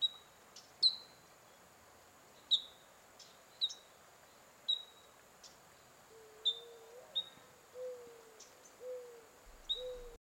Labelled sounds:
Abert's Towhee (Melozone aberti)
- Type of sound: call